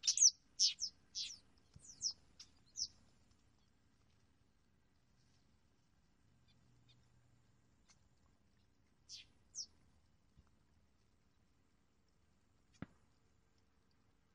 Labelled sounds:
Black-headed Weaver (Ploceus melanocephalus)